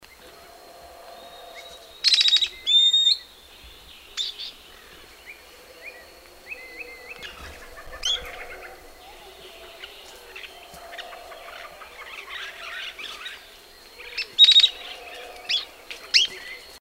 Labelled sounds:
Northern Beardless Tyrannulet (Camptostoma imberbe)
- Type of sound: call, song
- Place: Tikal National Park, old airstrip, Peten, Guatemala
- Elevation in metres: 240
- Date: 2013-03-11 07:00